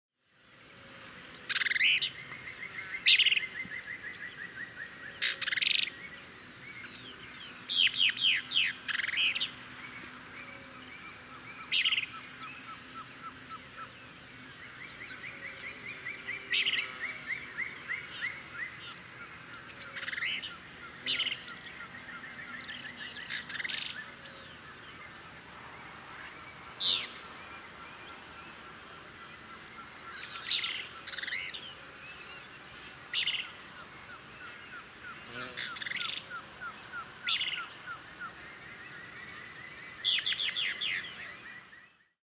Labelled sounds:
Plain-crested Elaenia (Elaenia cristata)
- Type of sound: song
- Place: Zanderij, Airport area, Suriname
- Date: 2014-03-14
- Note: Sound type ST2 at 0:02, 0:11 and 0:16